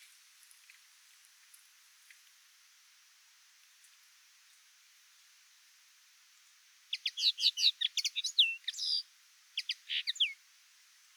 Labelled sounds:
Common Linnet (Linaria cannabina)
- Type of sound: song